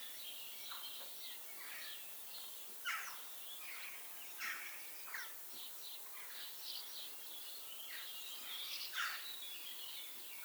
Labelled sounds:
Western Jackdaw (Coloeus monedula)